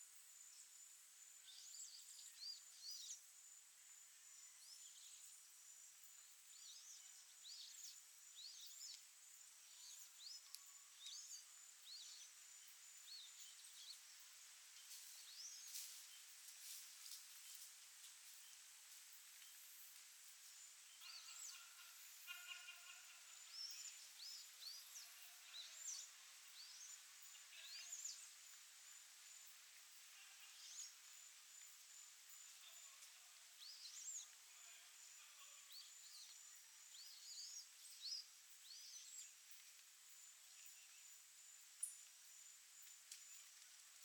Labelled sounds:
Bananaquit (Coereba flaveola)
- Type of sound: subsong
- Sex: male
- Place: Colosó, Sucre, Colombia
- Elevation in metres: 130
- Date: 2017-02-15 17:30